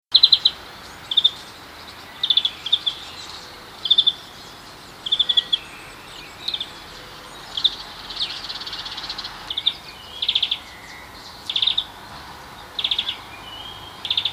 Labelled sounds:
European Greenfinch (Chloris chloris)
- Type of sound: song
- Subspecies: aurantiiventris
- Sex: female, male
- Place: Parentis-en-Born, Landes forest, Aquitaine, France
- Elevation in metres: 40
- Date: 2013-04-13 16:00
- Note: Not modified recording. Male and female perched in apple-tree, singing, and then flying away. Breeding plumage